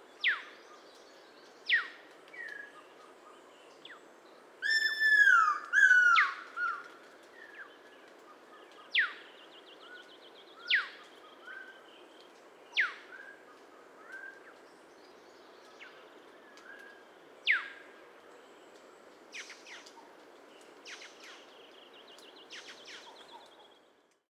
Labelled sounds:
Pollen's Vanga (Xenopirostris polleni)
- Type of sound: song